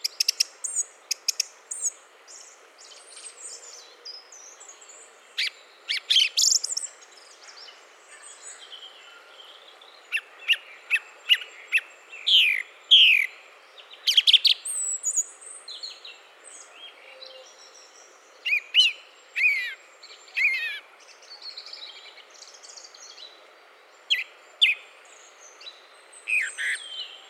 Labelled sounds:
Song Thrush (Turdus philomelos)
- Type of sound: song